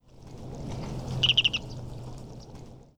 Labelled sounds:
Ruddy Turnstone (Arenaria interpres)
- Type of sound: flight call
- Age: juvenile
- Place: Corigliano-Rossano, Province of Cosenza, Calabria, Italy
- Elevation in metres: 0
- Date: 2023-09-17 10:10